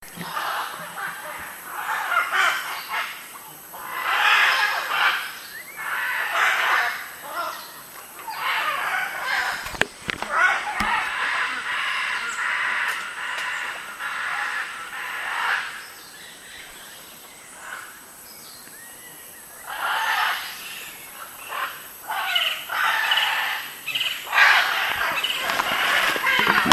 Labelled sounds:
Scarlet Macaw (Ara macao)
- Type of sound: call
- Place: Chile, South of SiksaTingni, Honduras
- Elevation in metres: 150
- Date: 2017-05-14 14:00